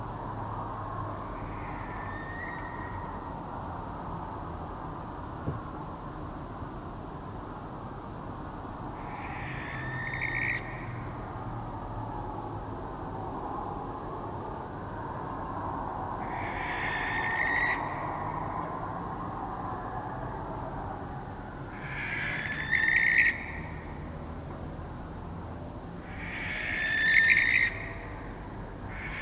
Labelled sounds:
Western Barn Owl (Tyto alba)
- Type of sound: flight call
- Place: Les Molières, Essonne, Île-de-France, France
- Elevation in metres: 170
- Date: 2021-04-18 05:00
- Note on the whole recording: Territorial calls, or breeding calls